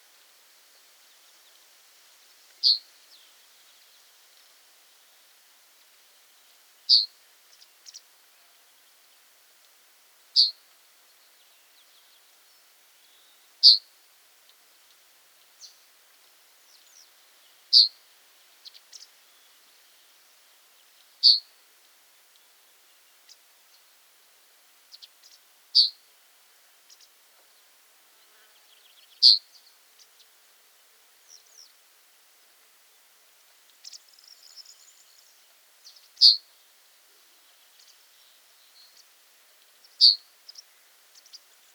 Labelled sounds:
Yellowhammer (Emberiza citrinella)
- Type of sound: call
- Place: Ostvorpommern (near Neuenkirchen), Mecklenburg-Vorpommern, Germany
- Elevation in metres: 0
- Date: 2021-06-19 20:15